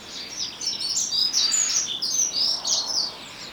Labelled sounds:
Dunnock (Prunella modularis)
- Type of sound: song
- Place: Gedser, Danmarksgade, Denmark
- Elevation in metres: 8
- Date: 2017-05-26 06:31